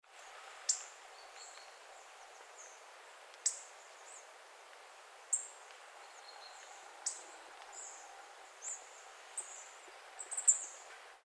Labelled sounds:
Hawfinch (Coccothraustes coccothraustes)
- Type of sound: call
- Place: Gmina Iłowo-Osada (near Iłowo-Osada), Działdowo County, Warmian-Masurian Voivodeship, Poland
- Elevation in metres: 150
- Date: 2016-09-25 09:30